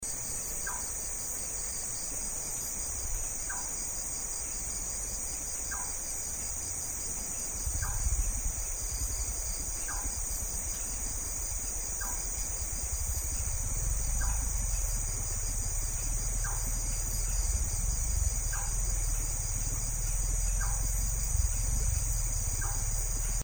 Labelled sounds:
Large-tailed Nightjar (Caprimulgus macrurus)
- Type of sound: call
- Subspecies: schlegelii
- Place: Foli, Halmahera, Indonesia
- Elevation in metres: 10
- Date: 2011-08-22 04:30